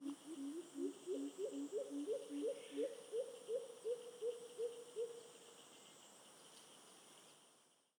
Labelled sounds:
Andaman Coucal (Centropus andamanensis)
- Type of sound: song
- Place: Manipur Parvat National Park (aka Mt Harriet) - along road to summit, India
- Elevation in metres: 360
- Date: 2022-12-13 08:30